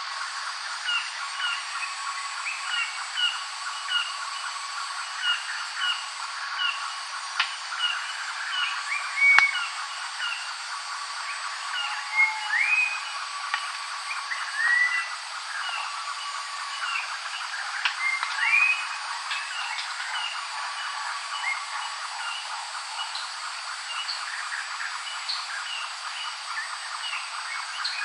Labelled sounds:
Tanzanian Illadopsis (Illadopsis distans)
- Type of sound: song